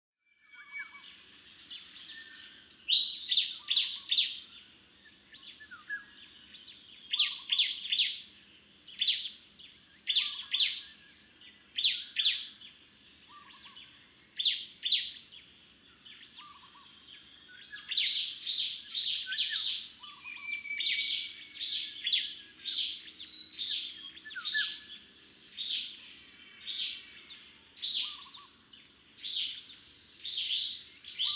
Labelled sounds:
Common Tailorbird (Orthotomus sutorius)
- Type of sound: song
- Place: Kuala Selangor, Selangor, Malaysia
- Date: 2014-06-08 10:00